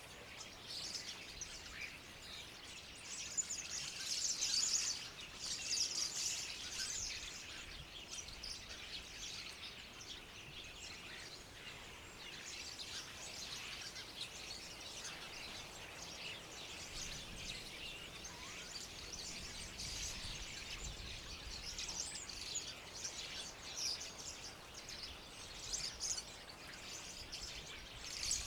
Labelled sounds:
Common Starling (Sturnus vulgaris)
- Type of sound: call